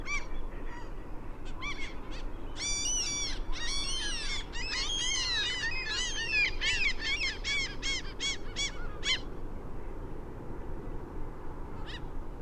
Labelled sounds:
Common Gull (Larus canus)
- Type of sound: call, flight call
- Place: Suffolk Coastal District, Suffolk, England, United Kingdom
- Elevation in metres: 0
- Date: 2010-05-06 04:34